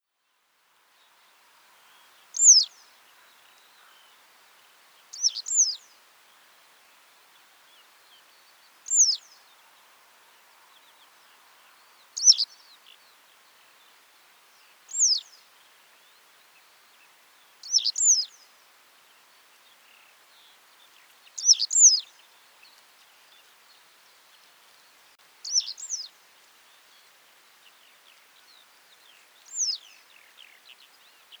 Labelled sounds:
Citrine Wagtail (Motacilla citreola)
- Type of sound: song
- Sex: male
- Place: Aardlapalu, Kastre Rural Municipality, Tartu maakond, Estonia
- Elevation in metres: 30
- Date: 2021-04-27 06:30